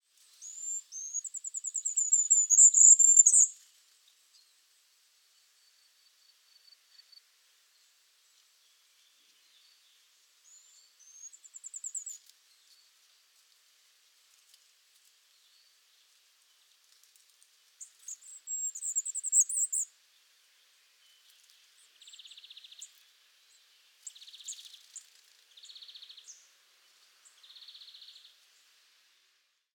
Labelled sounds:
Madeira Firecrest (Regulus madeirensis)
- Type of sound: call, flight call, song
- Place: Santo da Serra T-77 (near Santo António da Serra), Madeira, Portugal
- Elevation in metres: 700
- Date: 2022-07-16 10:30